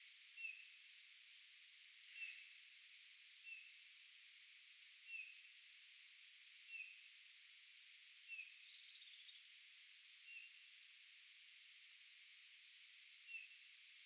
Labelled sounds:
Eurasian Bullfinch (Pyrrhula pyrrhula)
- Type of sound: call
- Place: Stadtwald Augsburg, WEST OF LANGES GERÄUMT, Germany
- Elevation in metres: 500
- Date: 2015-08-14 07:30